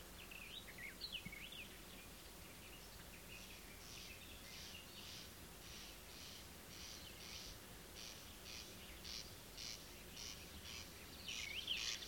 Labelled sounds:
Corn Crake (Crex crex)
- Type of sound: Song